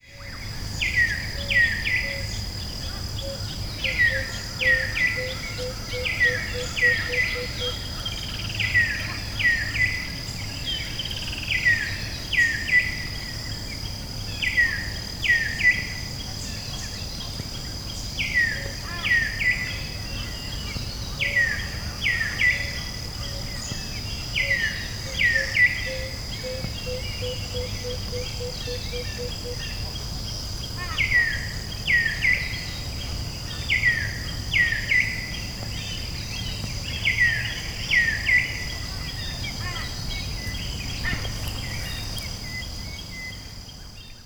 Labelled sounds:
African Emerald Cuckoo (Chrysococcyx cupreus)
- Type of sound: song
- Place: Botanical Gardens Entebbe, Wakisso District, Uganda
- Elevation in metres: 1100
- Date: 2013-06-09 08:00